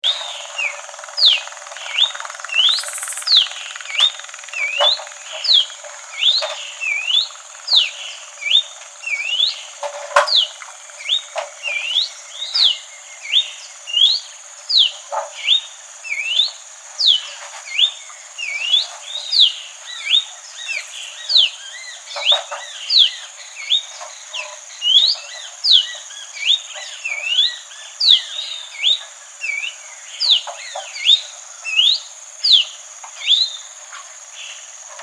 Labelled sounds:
Red-capped Cardinal (Paroaria gularis)
- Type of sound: song
- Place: right bank of the medio Rio Jurua, near Bauana, Brazil
- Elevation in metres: 90
- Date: 2014-01-06 07:00